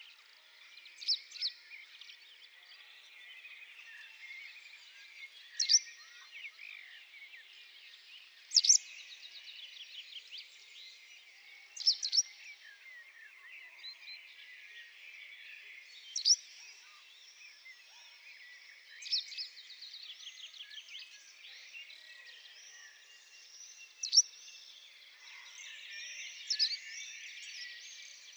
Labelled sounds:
White Wagtail (Motacilla alba)
- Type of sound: song
- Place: Arrondissement de Rouen (near Rives-en-Seine), Seine-Maritime, Normandie, France
- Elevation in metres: 10
- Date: 2022-05-20 21:46
- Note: Tascam DR05X and Dodtronic parabole